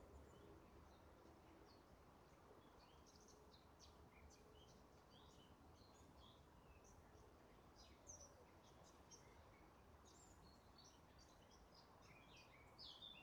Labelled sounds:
Eurasian Blackcap (Sylvia atricapilla)
- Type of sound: song